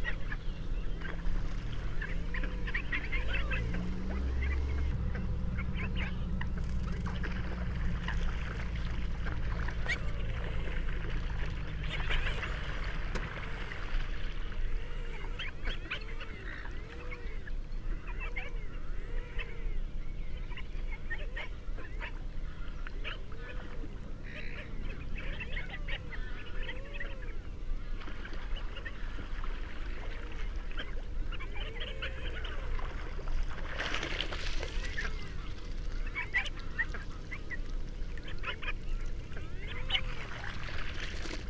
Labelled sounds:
Common Pochard (Aythya ferina)
- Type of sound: call